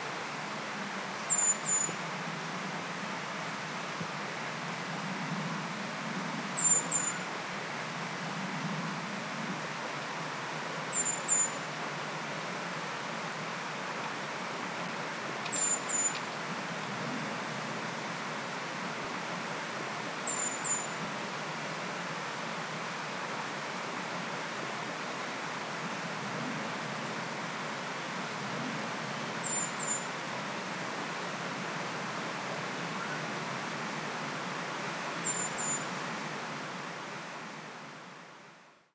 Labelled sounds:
Brown Creeper (Certhia americana)
- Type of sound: call